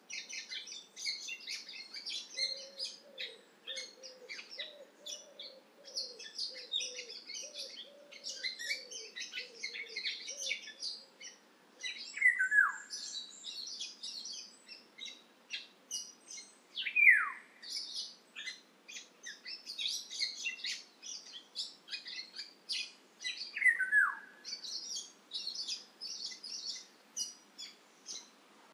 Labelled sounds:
Eurasian Golden Oriole (Oriolus oriolus)
- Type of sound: song
- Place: Oder-Spree (near Storkow (Mark)), Brandenburg, Germany
- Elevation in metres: 40
- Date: 2020-07-22 07:54